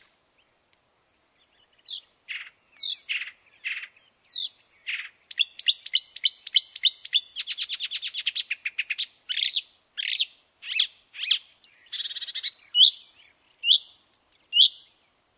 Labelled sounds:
Marsh Warbler (Acrocephalus palustris)